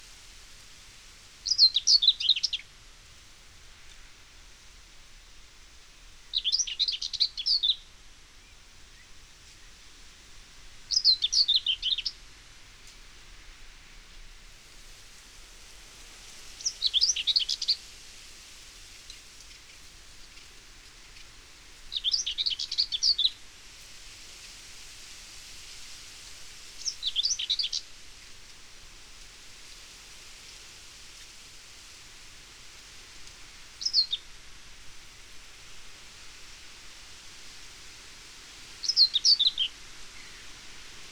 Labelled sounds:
Common Whitethroat (Curruca communis)
- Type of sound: song
- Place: Observatoire de la Réserve Naturelle de l'Estuaire de la Seine (near Gonfreville-l'Orcher), Seine-Maritime, Normandie, France
- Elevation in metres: 10
- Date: 2020-06-06 15:58
- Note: Tascam DR05 - Dodotronic AOM5024L parabole. And wind